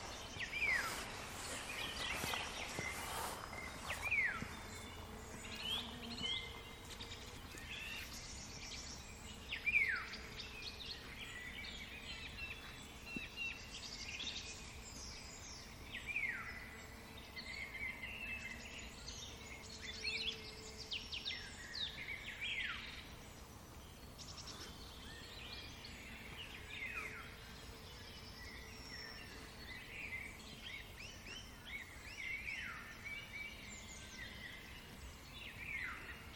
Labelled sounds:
Eurasian Golden Oriole (Oriolus oriolus)
- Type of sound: song
- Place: Region Hannover (near Uetze), Niedersachsen, Germany
- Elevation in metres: 50
- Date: 2021-05-17 20:30
- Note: Tascam DR-05X - recording not modified. At the edge of the forest "Schilfbruch"